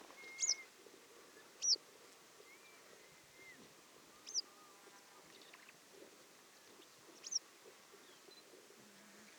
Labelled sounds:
Western Yellow Wagtail (Motacilla flava)
- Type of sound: flight call
- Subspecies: leucocephala
- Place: Durgun, Khovd, Mongolia
- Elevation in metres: 1200
- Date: 2022-09-03 09:00